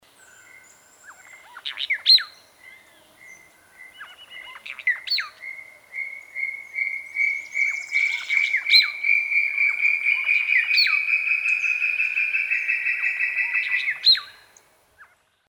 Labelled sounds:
Brown Tinamou (Crypturellus obsoletus)
- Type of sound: song
- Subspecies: obsoletus
- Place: Sao Francisco de Paula National Forest, Brazil
- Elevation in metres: 900
- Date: 2002-11-27 13:43
- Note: Edge of disturbed forest with araucarias